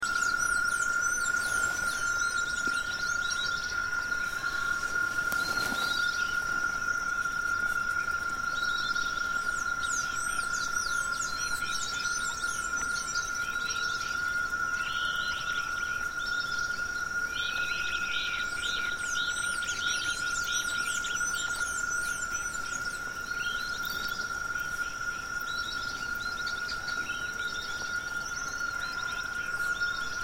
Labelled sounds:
Southern Beardless Tyrannulet (Camptostoma obsoletum)
- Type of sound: call, song
- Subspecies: cinerascens
- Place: Paragominas, PA, Brazil, Bacia 245
- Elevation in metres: 245
- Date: 2010-10-08 05:48
- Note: overgrown cattle pasture